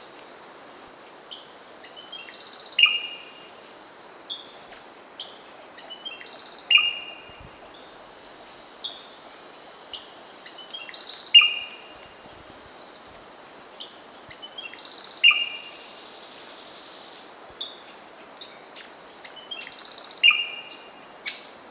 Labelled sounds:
Hair-crested Drongo (Dicrurus hottentottus)
- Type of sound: song